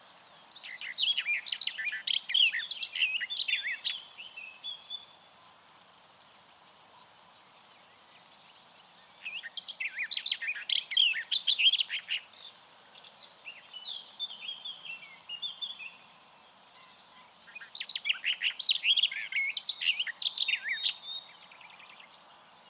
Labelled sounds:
Barred Warbler (Curruca nisoria)
- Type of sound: song
- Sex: male
- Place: Gemeinde Ebenfurth (near Sollenau), Wiener Neustadt-Land, Niederösterreich, Austria
- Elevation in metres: 260
- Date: 2022-05-17 05:30
- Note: Bässe gefiltert